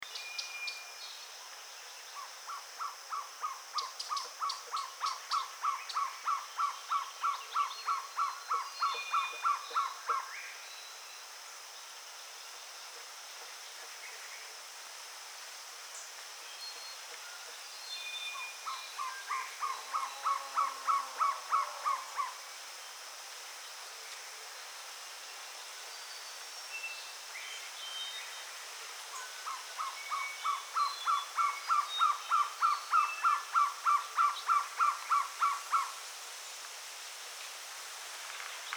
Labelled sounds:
Gartered Trogon (Trogon caligatus)
- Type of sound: song
- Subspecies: sallaei
- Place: Reserva de la Biosfera Selva el Ocote, Chiapas, Mexico
- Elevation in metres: 950
- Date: 2015-03-22 09:18